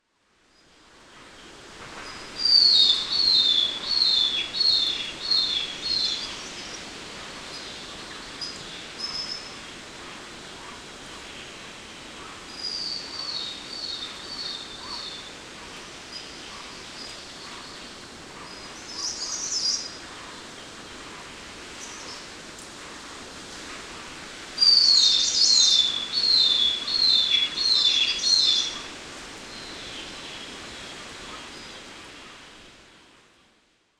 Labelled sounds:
Long-tailed Broadbill (Psarisomus dalhousiae)
- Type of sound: song
- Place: Doi Pha Hom Pok National Park (Doi Lang East), Thailand
- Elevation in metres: 1800
- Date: 2016-03-05 16:30